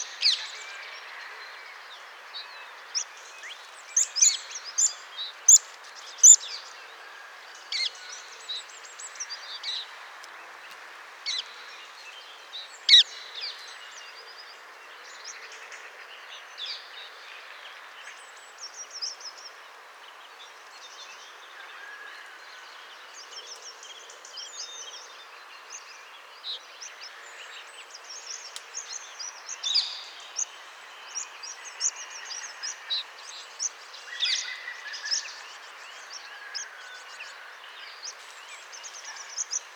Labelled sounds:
Water Pipit (Anthus spinoletta)
- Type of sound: flight call